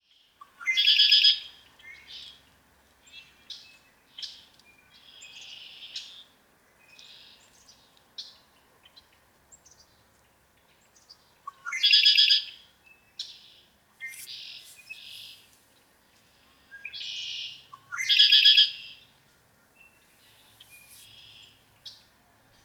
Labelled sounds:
Red-winged Blackbird (Agelaius phoeniceus)
- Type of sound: call, song, subsong
- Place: Toronto, Toronto Division, Ontario, Canada
- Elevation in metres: 80
- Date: 2019-03-25 18:00